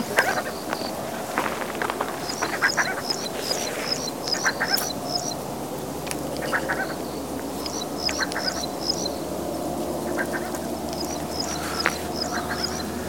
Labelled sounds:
Crowned Sandgrouse (Pterocles coronatus)
- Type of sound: flight call
- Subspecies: vastitas
- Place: Har Hanegev Hadromi, Be'er Sheva, South District, Israel
- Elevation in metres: 420
- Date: 2018-03-21 07:00
- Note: Small flock going over high up